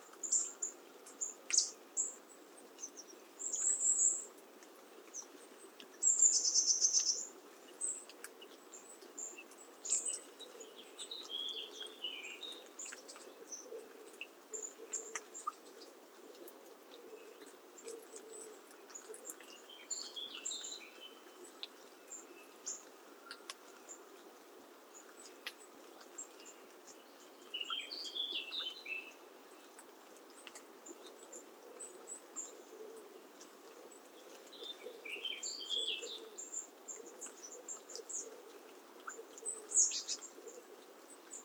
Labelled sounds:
Eurasian Nuthatch (Sitta europaea)
- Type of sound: call